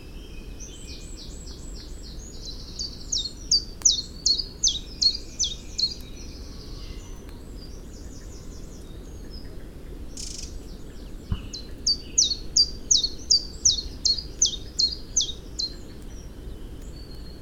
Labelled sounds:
Common Chiffchaff (Phylloscopus collybita)
- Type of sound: song